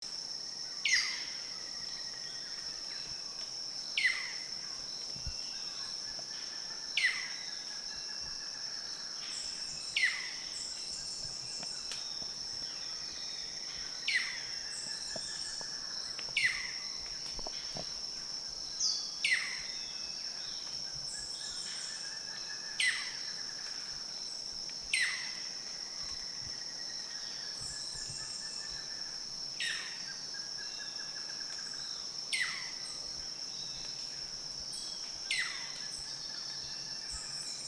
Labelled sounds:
Buff-throated Woodcreeper (Xiphorhynchus guttatus)
- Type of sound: call
- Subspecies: guttatus
- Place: RPPN Estação Veracel, Porto Seguro, Bahia, Brazil
- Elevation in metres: 90
- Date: 2013-10-24 07:00
- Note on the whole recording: FCF01096 - Fonoteca Casa da Floresta